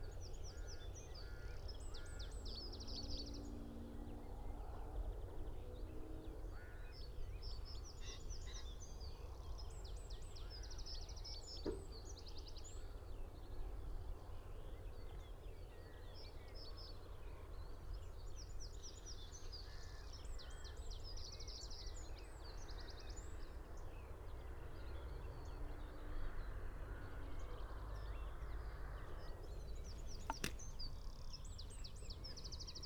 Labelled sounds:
Common Reed Bunting (Emberiza schoeniclus)
- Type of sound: song
- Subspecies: schoeniclus
- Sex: male
- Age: adult
- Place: Ryedale District (near Helperthorpe), North Yorkshire, England, United Kingdom
- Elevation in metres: 80
- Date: 2023-04-14 08:01